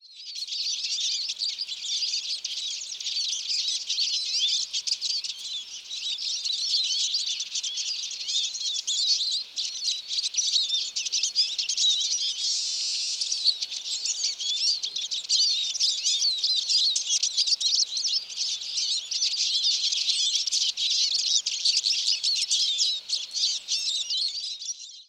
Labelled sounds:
Eurasian Siskin (Spinus spinus)
- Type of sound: song
- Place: Umeå stad, Västerbottens län, Sweden
- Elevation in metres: 10
- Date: 2020-02-21 13:00